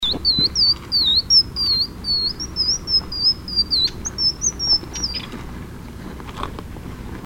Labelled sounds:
Indian Spotted Creeper (Salpornis spilonota)
- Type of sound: call
- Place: Churu, Rajasthan, India
- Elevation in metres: 300
- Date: 2012-11-09 10:30